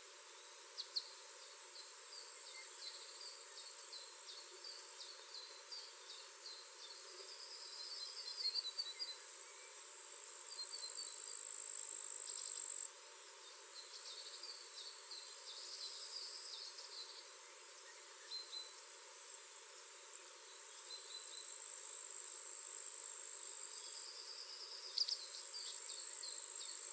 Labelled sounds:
Common Chiffchaff (Phylloscopus collybita)
- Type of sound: song